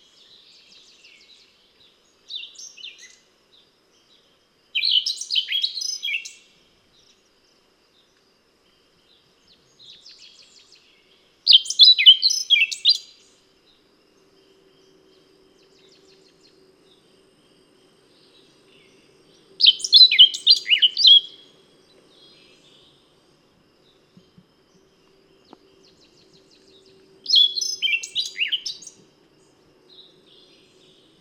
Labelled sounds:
Orange-billed Nightingale-Thrush (Catharus aurantiirostris)
- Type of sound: song